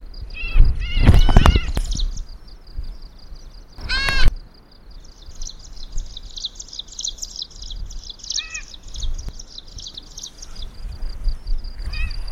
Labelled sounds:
Lord Derby's Parakeet (Psittacula derbiana)
- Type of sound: call, flight call
- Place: India-
- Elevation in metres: 1400
- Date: 2015-05-01 06:30